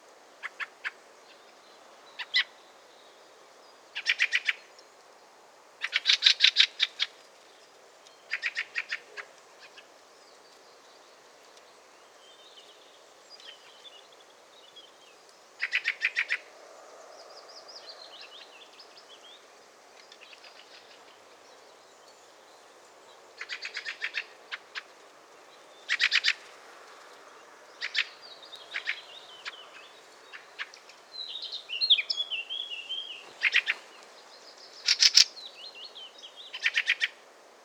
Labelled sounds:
Fieldfare (Turdus pilaris)
- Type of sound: alarm call
- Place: Grande-Rivière Château, Jura, Bourgogne-Franche-Comté, France
- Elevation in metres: 900
- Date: 2021-04-02 07:30